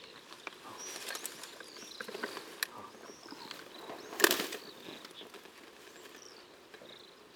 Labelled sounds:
Pacific Swift (Apus pacificus)
- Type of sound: call
- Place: Dongyin Vegetable Garden, Taiwan
- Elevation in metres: 20
- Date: 2021-04-17 11:00